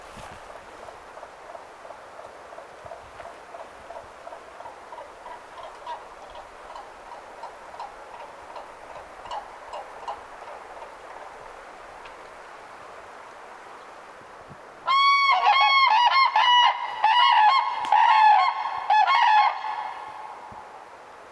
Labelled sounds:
Common Crane (Grus grus)
- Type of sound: copulation
- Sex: female, male
- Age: adult
- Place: Gmina Koszęcin, Powiat lubliniecki, śląskie, Poland
- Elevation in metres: 260
- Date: 2020-03-01 11:00